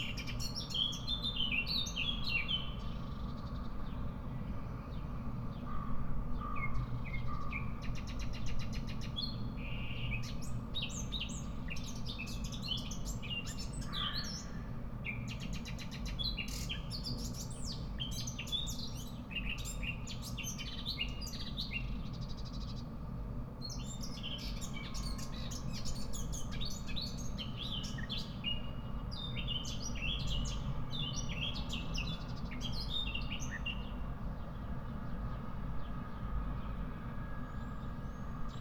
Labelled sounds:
Eurasian Blackcap (Sylvia atricapilla)
- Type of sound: song